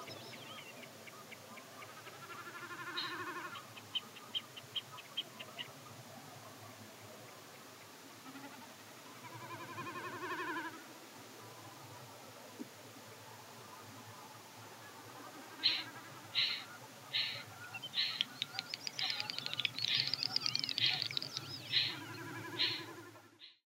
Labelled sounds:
Great Snipe (Gallinago media)
- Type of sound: song